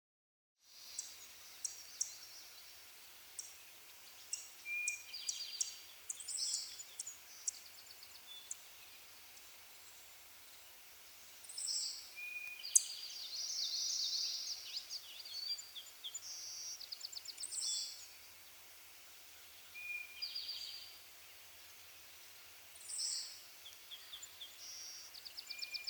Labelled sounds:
Field Sparrow (Spizella pusilla)
- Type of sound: call
- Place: Wyalusing State Park, Wisconsin, United States
- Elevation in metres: 320
- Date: 2011-05-21 08:11